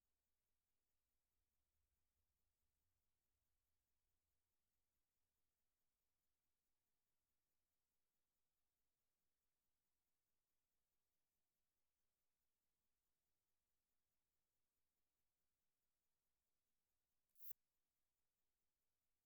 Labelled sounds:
Badajoz Saddle Bush-cricket (Ephippigerida laserena)
- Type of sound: calling song